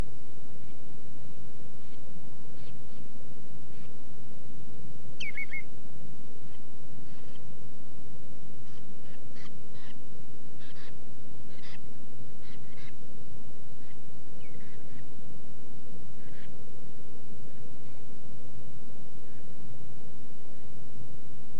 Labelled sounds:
Common Redshank (Tringa totanus)
- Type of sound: nocturnal flight call
- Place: Tacumshane, Wexford, County Wexford, Ireland
- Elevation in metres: 0
- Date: 2021-12-18 00:00